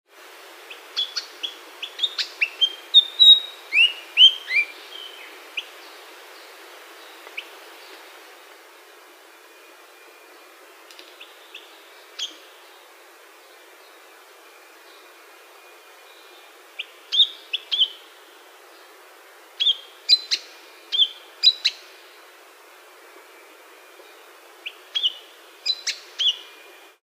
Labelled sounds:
White-browed Fantail (Rhipidura aureola)
- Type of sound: song
- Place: Pwint Gyi north transect, Alaungdaw Kathapa National Park, Myanmar
- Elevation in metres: 300
- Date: 2006-09-05 11:45